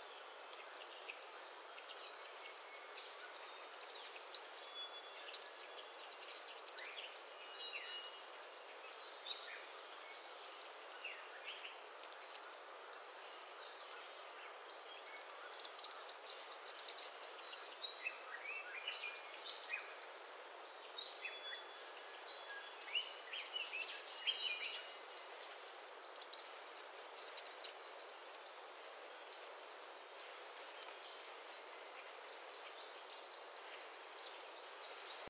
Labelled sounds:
Black-cheeked Warbler (Basileuterus melanogenys)
- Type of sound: song?